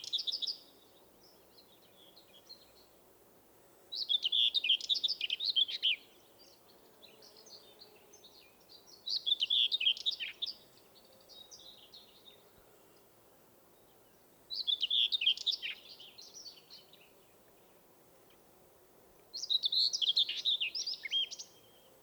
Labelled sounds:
Common Whitethroat (Curruca communis)
- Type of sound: song